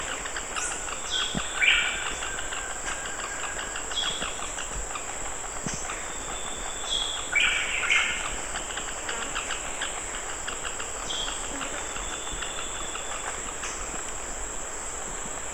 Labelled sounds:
Plain-brown Woodcreeper (Dendrocincla fuliginosa)
- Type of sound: rattle
- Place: Lower Rio Caura area, Bolivar 50 -, Venezuela
- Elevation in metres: 100
- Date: 1997-03-24 10:30